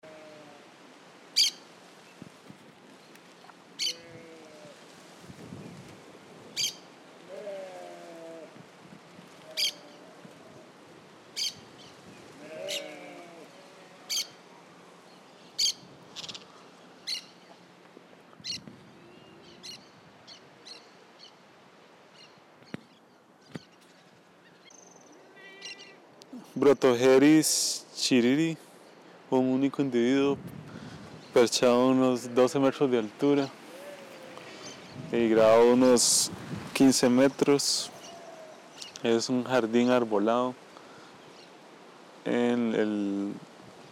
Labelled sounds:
Yellow-chevroned Parakeet (Brotogeris chiriri)
- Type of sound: call
- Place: Posada dos Pirineos, Pirenopolis, Goias, Brazil
- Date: 2013-09-12 7:11